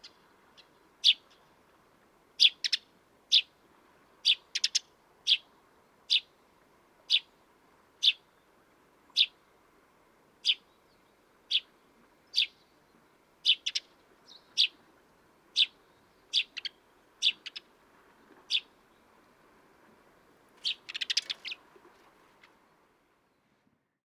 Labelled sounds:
Eurasian Tree Sparrow (Passer montanus)